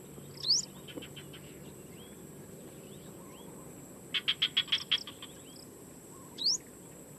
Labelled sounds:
Olive-backed Sunbird (Cinnyris jugularis)
- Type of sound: call
- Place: Bislig Airport, Philippines
- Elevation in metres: 10
- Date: 2016-05-28 16:30